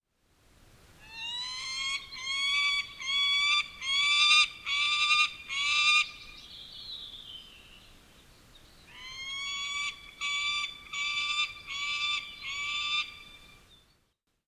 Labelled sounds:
Peregrine Falcon (Falco peregrinus)
- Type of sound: call
- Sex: male
- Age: adult
- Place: Lycksele Municipality, Västerbottens län, Sweden
- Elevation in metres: 220
- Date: 2020-06-19 08:00
- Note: Recorded during passive bioaucustic monitoring of breeding pair